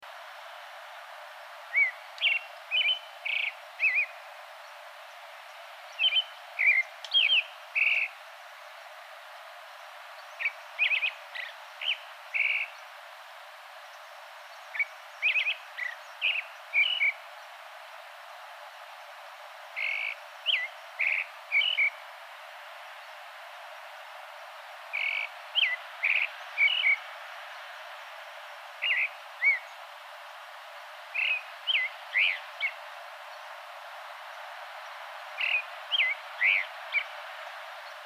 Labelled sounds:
Creamy-bellied Thrush (Turdus amaurochalinus)
- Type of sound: song
- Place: Parna Caparaó, Alto Caparaó, Minas Gerais, Brazil
- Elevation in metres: 1855
- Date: 2016-10-28 17:00
- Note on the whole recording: Spontaneous song. Was singing on top of a bush in the Cloud forest (Trilha do Aurélio)